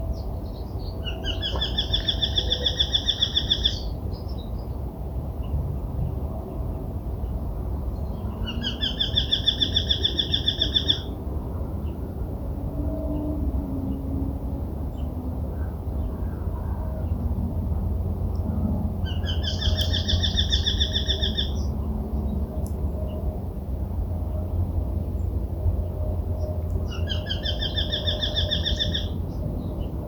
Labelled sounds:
Eurasian Wryneck (Jynx torquilla)
- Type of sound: song
- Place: House of Nature (near Lattes), Hérault, Occitanie, France
- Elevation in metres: 0
- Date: 2020-09-03 09:46
- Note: Son amplifié et filtre "réduction du bruit" avec Audacity. Espace boisé et arbustif en zone humide. Chant et déplacement dans un arbre mais oiseau non vu. Météo : ensoleillé, sans vent